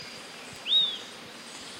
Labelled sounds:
Smoke-colored Pewee (Contopus fumigatus)
- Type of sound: song
- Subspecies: duidae
- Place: Upper escalera, Bolivar 1000 -, Venezuela
- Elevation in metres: 1400
- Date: 2002-07-27 09:00